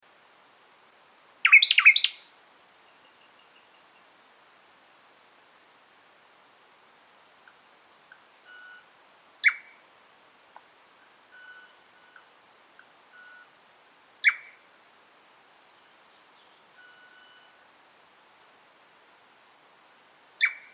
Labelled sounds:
Bay Wren (Cantorchilus nigricapillus)
- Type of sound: song
- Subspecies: nigricapillus
- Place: Buenaventura NR, El Oro, Ecuador
- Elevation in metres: 500
- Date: 2018-03-24